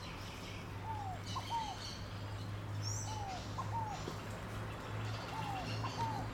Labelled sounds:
Scaled Dove (Columbina squammata)
- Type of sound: song
- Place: UFMT, Cuiabá, Mato Grosso, Brazil
- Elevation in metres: 190
- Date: 2017-04-02 07:30